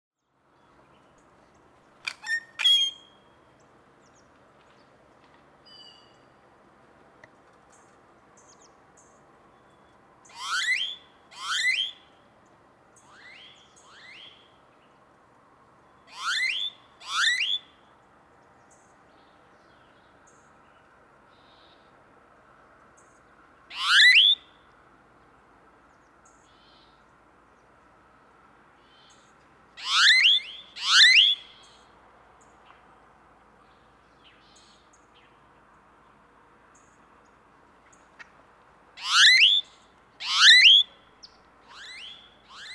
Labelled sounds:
Great-tailed Grackle (Quiscalus mexicanus)
- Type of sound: song
- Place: Falcon State Park, Starr Co., TX, United States
- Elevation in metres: 100
- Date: 2017-12-19 09:48